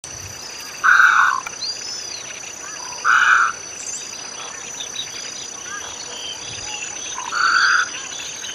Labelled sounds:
Great Egret (Ardea alba)
- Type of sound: song
- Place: Santa Rita do Novo Destino, Goiás, Chácara Jayrson, Brazil
- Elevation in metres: 500
- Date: 2018-09-23 7:04